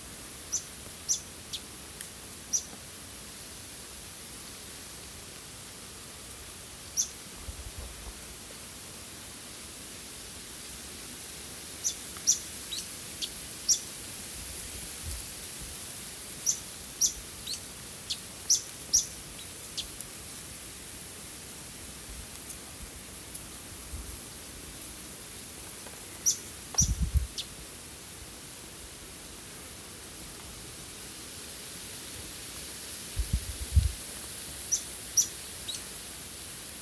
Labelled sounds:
White-vented Violetear (Colibri serrirostris)
- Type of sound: song
- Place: Uberaba, Uberaba, Minas Gerais, Brazil
- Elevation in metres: 750
- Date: 2020-07-15 13:07